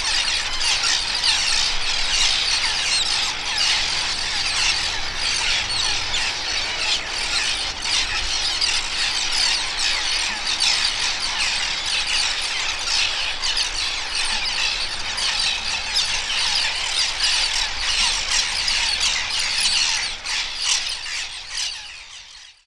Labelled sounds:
White-fronted Tern (Sterna striata)
- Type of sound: call